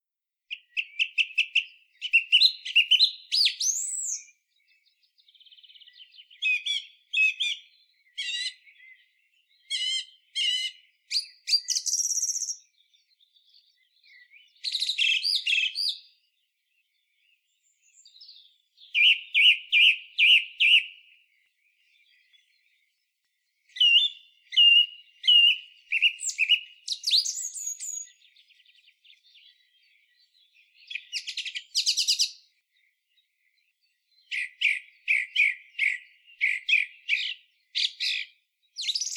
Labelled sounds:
Song Thrush (Turdus philomelos)
- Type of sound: song
- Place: Rheinaue Walsum, Duisburg, Ruhrgebiet, Nordrhein-Westfalen, Germany
- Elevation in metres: 20
- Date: 2016-07-03 18:32